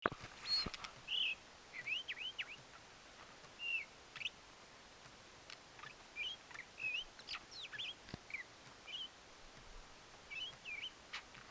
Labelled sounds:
Ant-eating Chat (Myrmecocichla formicivora)
- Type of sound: call
- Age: adult
- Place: Muyburgfontein, near Florisbad, Soutpan, Free State, South Africa
- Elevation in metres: 1300
- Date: 2022-05-01 14:30